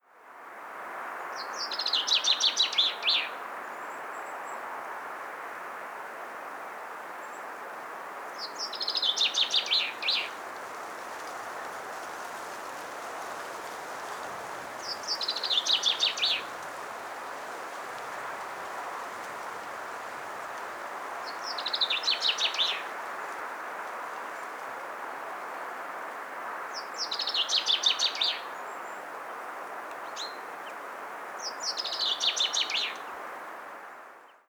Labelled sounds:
Common Chaffinch (Fringilla coelebs)
- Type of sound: song
- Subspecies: coelebs
- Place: Mercantour National Park (near Breil-sur-Roya), Alpes-Maritimes, Provence-Alpes-Côte d'Azur, France
- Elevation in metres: 600
- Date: 2015-04-05 07:30
- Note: High-pass filter (1750Hz, 6dB)